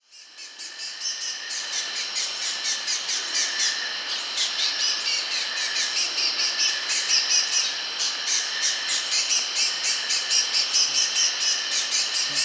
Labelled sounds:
White-bellied Erpornis (Erpornis zantholeuca)
- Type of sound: begging call
- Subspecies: brunnescens
- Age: juvenile
- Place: Kubah National Park, waterfall trail, Sarawak, Malaysia
- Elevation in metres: 280
- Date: 2018-06-26 14:45
- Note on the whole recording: Juvenile erpornis seen begging and not specifically seen vocalising, but the incessant voice indicates begging call